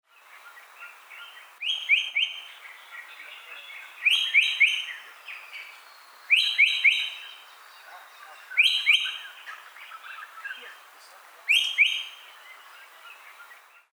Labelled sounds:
Dusky Long-tailed Cuckoo (Cercococcyx mechowi)
- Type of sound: song
- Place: The Neck, Bwindi NP, Kinkiizi, Kanungu, Western Region, Uganda
- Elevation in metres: 1500
- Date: 2015-02-28 14:37
- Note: Same individual as in XC241396, singing from mid level. Habitat: primary evergreen forest